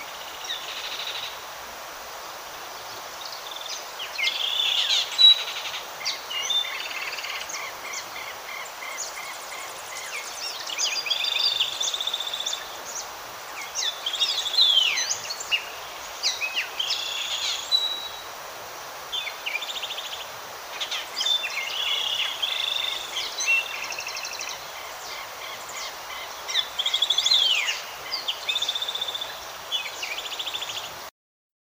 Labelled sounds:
Austral Blackbird (Curaeus curaeus)
- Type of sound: song